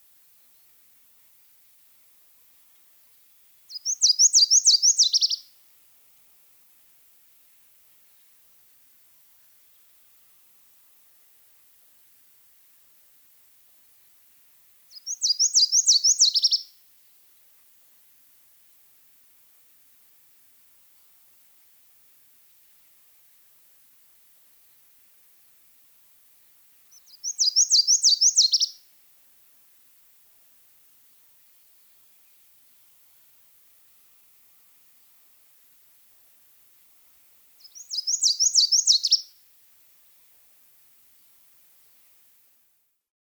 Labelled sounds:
Nashville Warbler (Leiothlypis ruficapilla)
- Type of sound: song